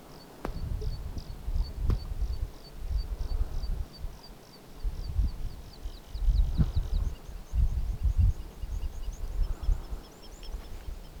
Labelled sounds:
Meadow Pipit (Anthus pratensis)
- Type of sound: flight call, song
- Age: adult
- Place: Trøllanes, Northern Isles, Denmark
- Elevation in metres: 100
- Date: 2022-05-27 09:32